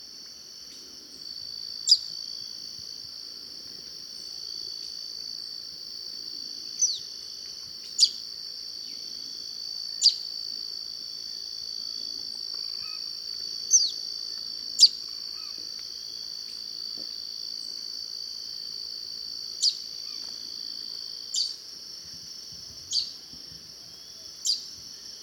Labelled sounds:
Social Flycatcher (Myiozetetes similis)
- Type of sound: call
- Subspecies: similis
- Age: adult
- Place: Plataforma, San Martin, Peru
- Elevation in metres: 1600
- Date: 2022-11-09 16:30